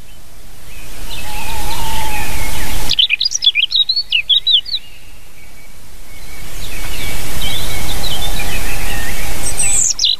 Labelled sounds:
European Robin (Erithacus rubecula)
- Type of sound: song